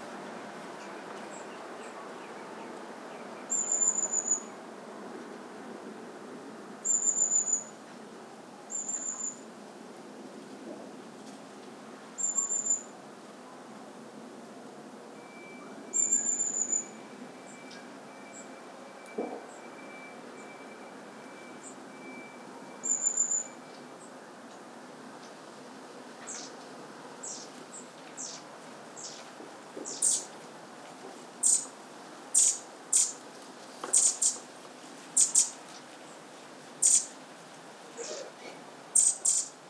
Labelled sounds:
Long-tailed Tit (Aegithalos caudatus)
- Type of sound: call